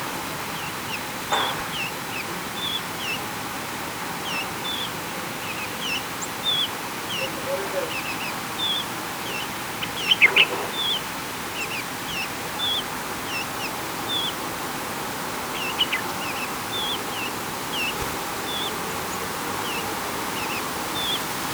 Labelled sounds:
Heuglin's White-eye (Zosterops poliogastrus)
- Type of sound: call, song
- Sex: male
- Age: adult
- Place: ጉለሌ። (near Goro), North Shewa, Oromia, Ethiopia
- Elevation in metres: 2700
- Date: 2023-05-04 08:00